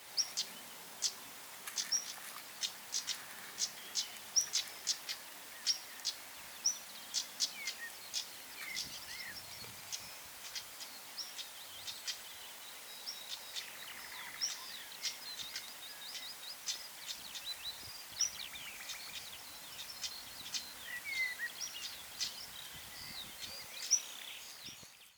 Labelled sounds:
European Stonechat (Saxicola rubicola)
- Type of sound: alarm call
- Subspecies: rubicola
- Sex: female, male
- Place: Chauvilly, Gex, Ain, France
- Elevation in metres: 550
- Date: 2014-05-02 15:00